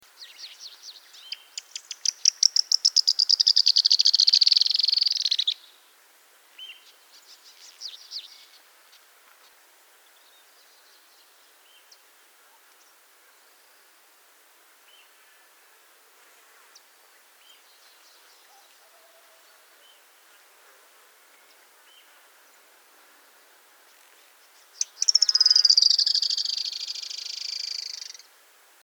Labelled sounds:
Pale-tailed Canastero (Asthenes huancavelicae)
- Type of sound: song
- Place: Pueblo Libre, Yungay, Ancash, Peru
- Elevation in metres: 2200
- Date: 2010-01-24 11:30